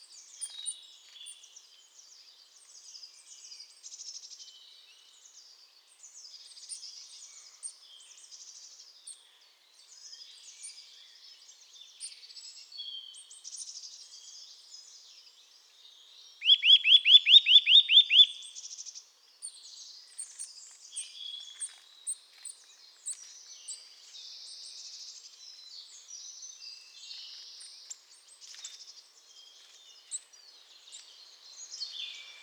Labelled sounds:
Eurasian Nuthatch (Sitta europaea)
- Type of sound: flight call
- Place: Moisson, Yvelines, Île-de-France, France
- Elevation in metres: 30
- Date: 2020-03-14 07:30